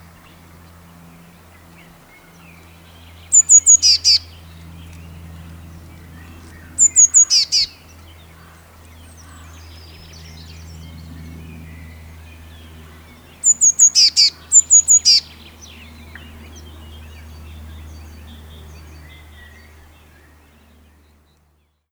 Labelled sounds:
Eurasian Blue Tit (Cyanistes caeruleus)
- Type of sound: call